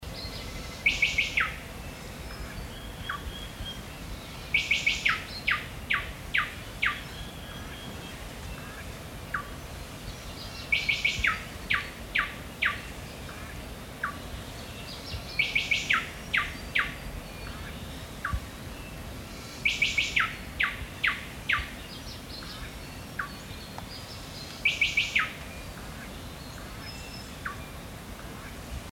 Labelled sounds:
Regent Whistler (Pachycephala schlegelii)
- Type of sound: song
- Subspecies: obscurior
- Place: 7 corners, near Tari Gap, Southern Highlands, Papua New Guinea
- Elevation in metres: 2680
- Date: 2006-12-25 06:25
- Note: Tape ref. A 683-698